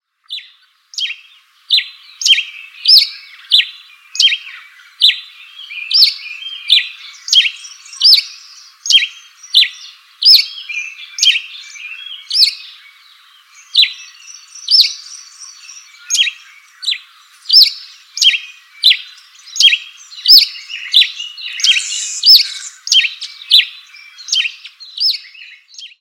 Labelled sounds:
Cape Sparrow (Passer melanurus)
- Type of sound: call
- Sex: male
- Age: adult
- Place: City of Matlosana (near Klerksdorp), Southern DC, North West, South Africa
- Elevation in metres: 1300
- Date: 2021-01-03 15:30
- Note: Bird calling from tree in road in suburbia